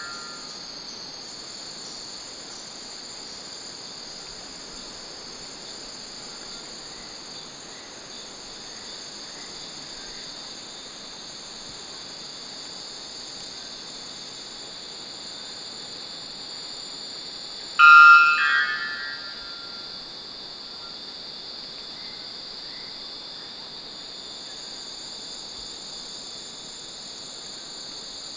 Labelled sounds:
White Bellbird (Procnias albus)
- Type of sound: song